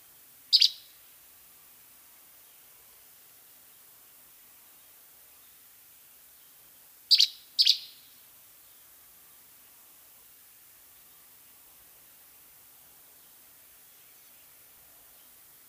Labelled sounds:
American Grey Flycatcher (Empidonax wrightii)
- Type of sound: song